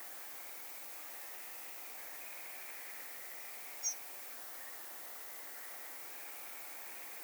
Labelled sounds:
Spotted Flycatcher (Muscicapa striata)
- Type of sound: nocturnal flight call
- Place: Ida Gerhard, Netherlands
- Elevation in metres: 10
- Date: 2023-05-30 03:03